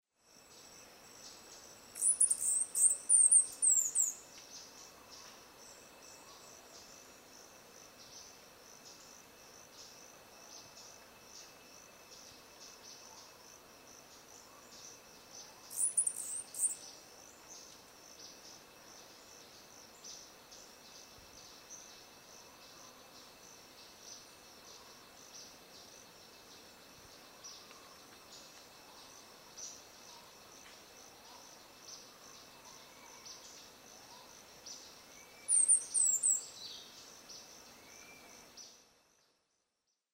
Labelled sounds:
Band-tailed Barbthroat (Threnetes ruckeri)
- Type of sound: song
- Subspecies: ventosus
- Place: La Selva, Sarapiqui, Heredia, Costa Rica
- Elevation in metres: 35
- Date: 2010-02-10 10:35